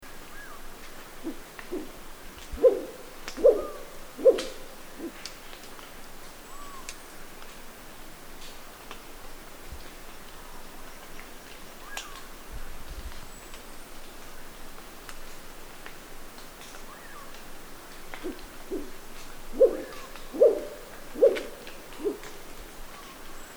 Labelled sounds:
Mottled Owl (Strix virgata)
- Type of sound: song
- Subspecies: centralis
- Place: Quetzal Camp, El Triunfo, Chiapas, Mexico
- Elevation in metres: 2000
- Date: 2015-03-14 05:05
- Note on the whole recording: Distant natural calls. Same bird as XC256290, XC256291, XC256298